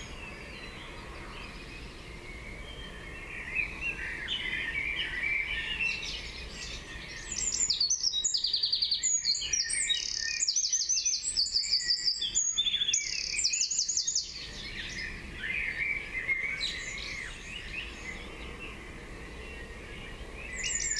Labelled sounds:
Eurasian Wren (Troglodytes troglodytes)
- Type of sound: song